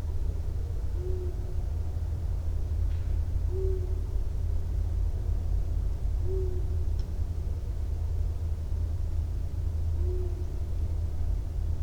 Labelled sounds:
Long-eared Owl (Asio otus)
- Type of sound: song